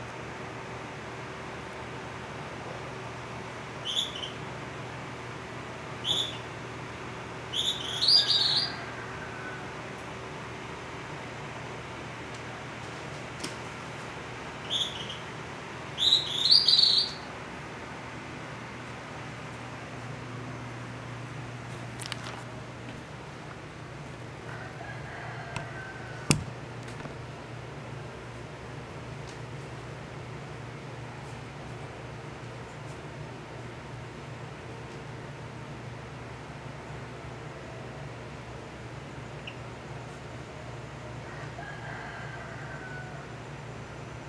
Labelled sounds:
Tropical Kingbird (Tyrannus melancholicus)
- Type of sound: song
- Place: Usulutan, Usulutan, El Salvador
- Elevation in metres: 110
- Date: 2016-03-25 04:00
- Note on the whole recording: Cantando en la madrugada, a las 4.10 AM. ID gracias a Dan Lane que en su opinión aclara que: "La mayoría de los tiranos tienen un canto que dan antes de la madrugada que es bien distinto de cualquier sonido que cantan por día. En inglés se llama su "pre-dawn song." Interesante aclaración